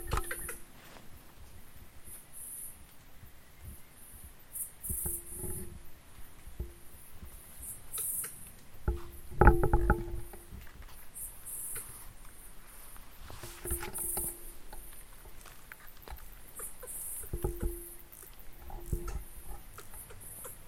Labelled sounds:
Andean Motmot (Momotus aequatorialis)
- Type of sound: flight call, song
- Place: Santa Rosa de Osos, Antioquia, Colombia
- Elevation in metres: 2700
- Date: 2016-04-13 18:30
- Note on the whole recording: the same individual of the recording XC329986